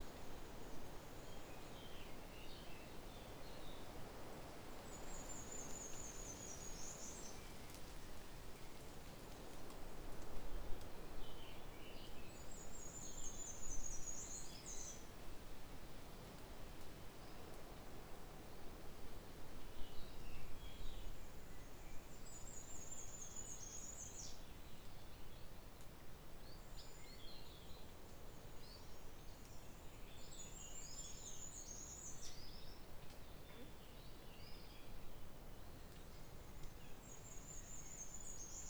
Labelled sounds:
Goldcrest (Regulus regulus)
- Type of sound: song
- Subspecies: sanctaemariae
- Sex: male
- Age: adult
- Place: Barreiro da Faneca, Vila do Porto, Azores, Portugal
- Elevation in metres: 220
- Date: 2023-04-30 14:13